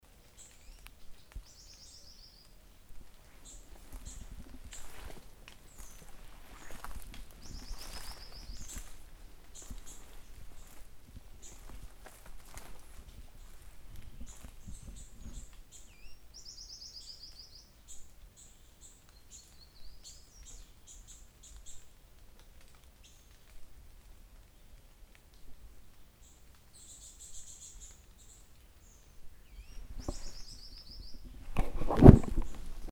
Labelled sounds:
Creamy-bellied Gnatcatcher (Polioptila lactea)
- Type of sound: song
- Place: Prefectura de Garabí, Corrientes, Argentina
- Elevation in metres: 40
- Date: 2011-07-22 08:00